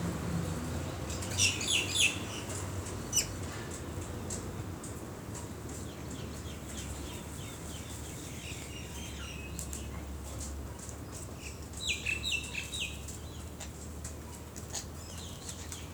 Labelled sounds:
Australian White Ibis (Threskiornis molucca)
- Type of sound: call